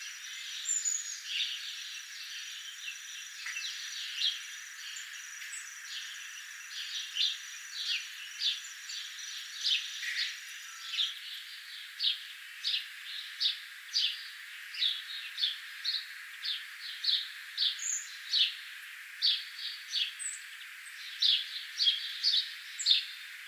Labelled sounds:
House Sparrow (Passer domesticus)